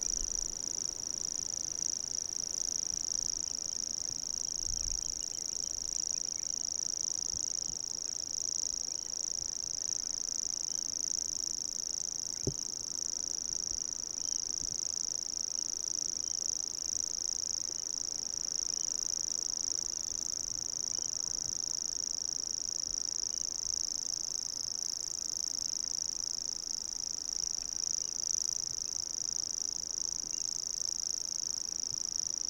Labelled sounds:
Common Grasshopper Warbler (Locustella naevia)
- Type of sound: song